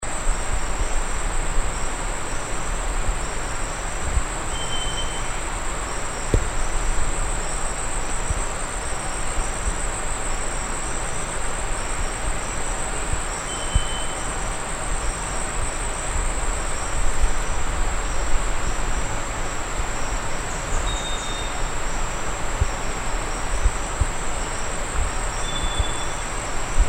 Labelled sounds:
Southern Nightingale-Wren (Microcerculus marginatus)
- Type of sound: song
- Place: Bahía Solano, Choco, Colombia
- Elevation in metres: 20
- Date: 2012-11-22 08:30